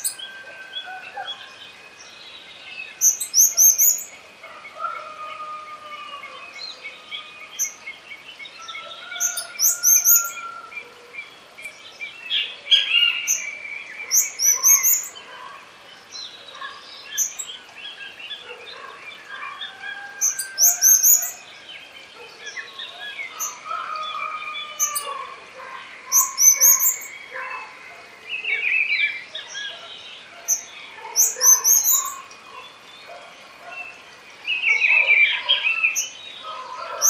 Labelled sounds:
Crowned Slaty Flycatcher (Griseotyrannus aurantioatrocristatus)
- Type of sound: song